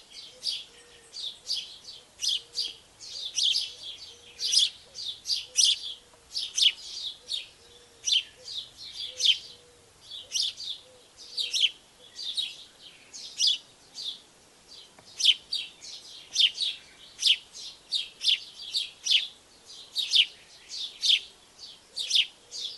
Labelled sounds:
House Sparrow (Passer domesticus)